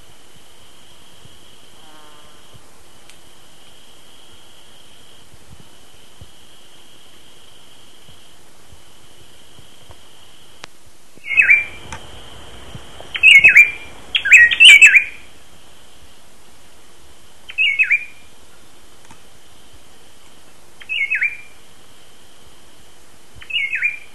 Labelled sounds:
Grey-breasted Wood Wren (Henicorhina leucophrys)